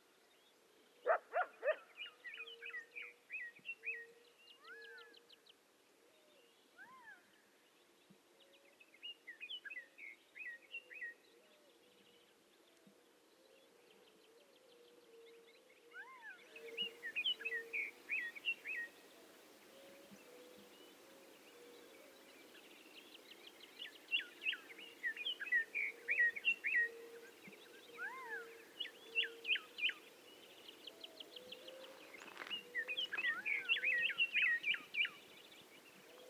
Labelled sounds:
Scott's Oriole (Icterus parisorum)
- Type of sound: dawn song